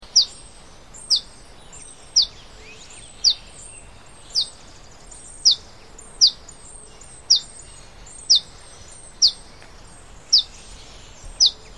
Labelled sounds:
Rufous-collared Sparrow (Zonotrichia capensis)
- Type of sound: call
- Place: Cambari, Tariquia, Tarija, Bolivia
- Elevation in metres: 1060
- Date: 1992-10-09 6:45
- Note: Certainty: 95%